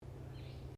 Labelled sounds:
Veery (Catharus fuscescens)
- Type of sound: alarm call, call
- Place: New York (near Millbrook), Dutchess County, New York, United States
- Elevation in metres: 140
- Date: 2013-07-03 21:00